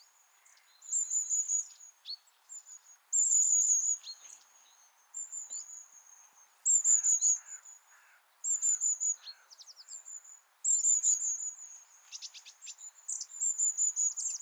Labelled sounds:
Long-tailed Tit (Aegithalos caudatus)
- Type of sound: call